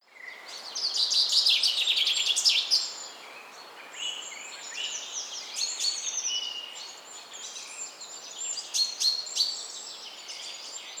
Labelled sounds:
Common Chaffinch (Fringilla coelebs)
- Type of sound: song
- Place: Sainte-Colombe-sur-Guette, Aude, Occitanie, France
- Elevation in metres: 1400
- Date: 2021-02-28 07:30